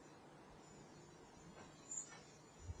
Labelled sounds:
European Robin (Erithacus rubecula)
- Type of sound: flight call
- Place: Lekkerkerk, Nederlek, Zuid-Holland, Netherlands
- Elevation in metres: -2
- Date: 2019-09-13 22:35